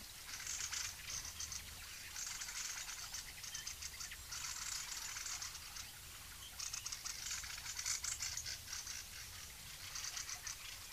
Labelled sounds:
Mistle Thrush (Turdus viscivorus)